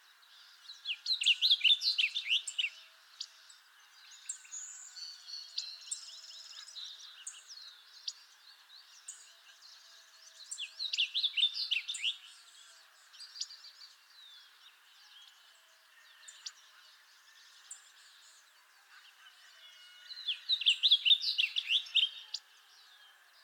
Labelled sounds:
Blue Grosbeak (Passerina caerulea)
- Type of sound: song